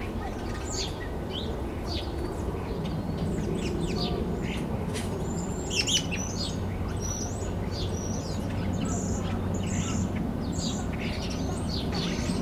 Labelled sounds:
American Robin (Turdus migratorius)
- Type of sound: call